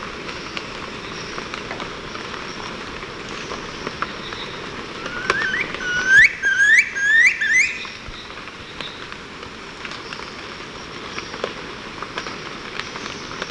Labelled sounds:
Northern Barred Woodcreeper (Dendrocolaptes sanctithomae)
- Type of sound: song